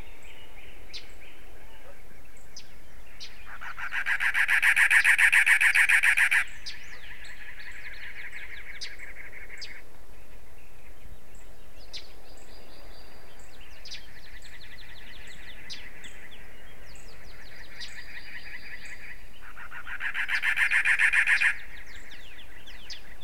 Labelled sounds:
Cactus Wren (Campylorhynchus brunneicapillus)
- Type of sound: song